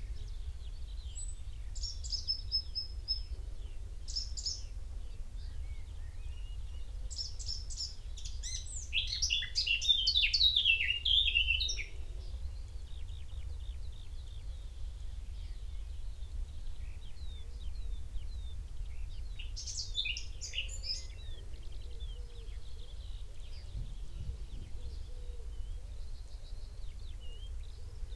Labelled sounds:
Eurasian Blackcap (Sylvia atricapilla)
- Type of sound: song